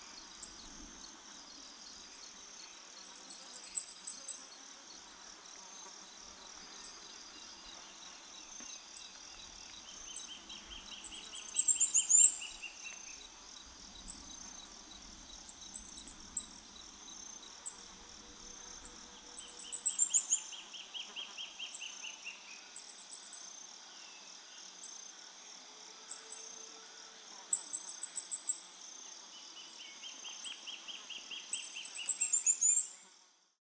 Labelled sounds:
Brown Tanager (Orchesticus abeillei)
- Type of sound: canto